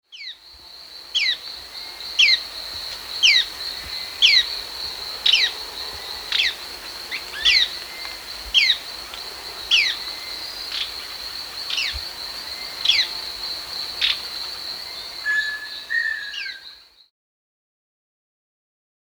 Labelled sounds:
Stripe-breasted Spinetail (Synallaxis cinnamomea)
- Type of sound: call
- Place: Sierra de San Luis, Venezuela
- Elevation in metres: 1500